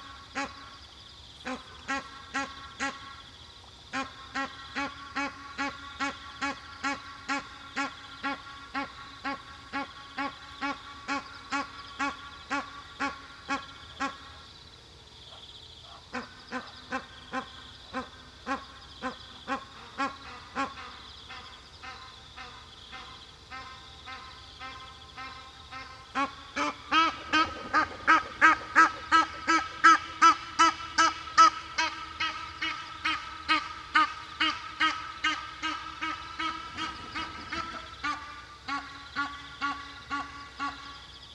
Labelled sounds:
Egyptian Goose (Alopochen aegyptiaca)
- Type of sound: call